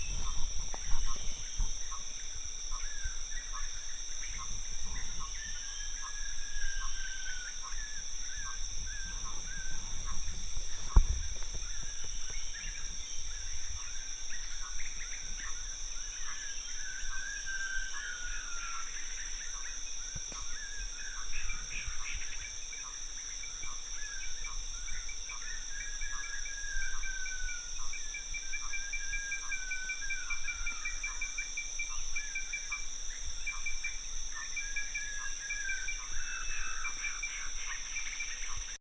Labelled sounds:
Red-tailed Bristlebill (Bleda syndactylus)
- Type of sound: song